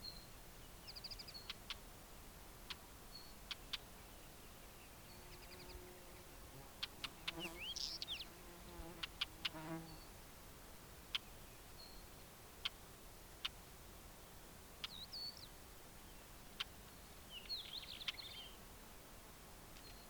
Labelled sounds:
Northern Wheatear (Oenanthe oenanthe)
- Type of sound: call
- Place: Chichilianne, France
- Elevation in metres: 1630
- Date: 2011-06-21 9:00